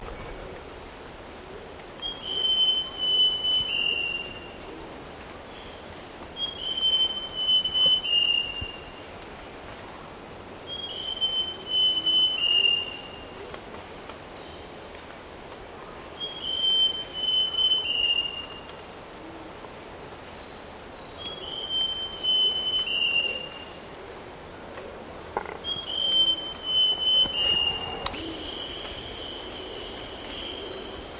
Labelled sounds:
Rusty Mouse-warbler (Origma murina)
- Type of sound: song
- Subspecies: murina
- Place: Tangguh, West Papua, Indonesia
- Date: 2002-03-24 07:05